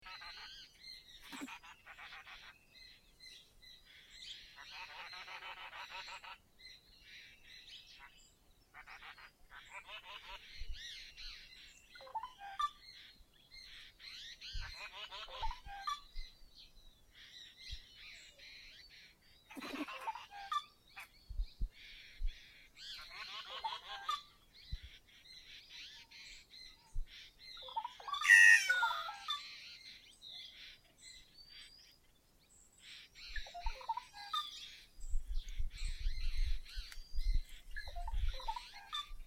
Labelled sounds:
Rufous Treepie (Dendrocitta vagabunda)
- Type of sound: call
- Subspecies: pallida
- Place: Sinhgad Payatha (near Aatekar Vasti), Pune, Maharashtra, India
- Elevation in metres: 700
- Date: 2013-12-06 09:34